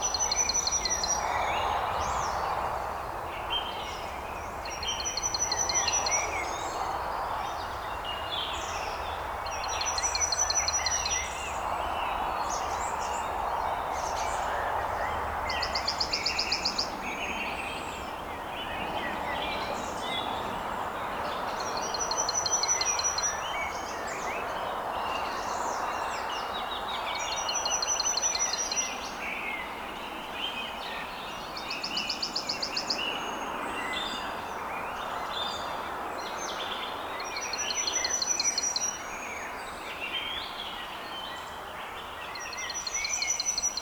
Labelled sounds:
Yellowhammer (Emberiza citrinella)
- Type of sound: song